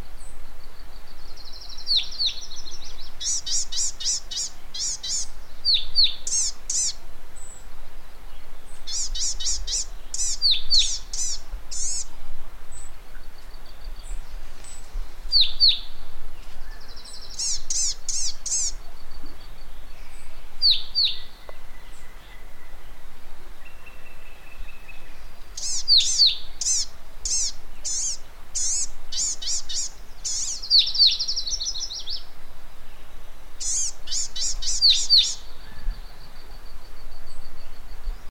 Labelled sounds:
Blue-grey Gnatcatcher (Polioptila caerulea)
- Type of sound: call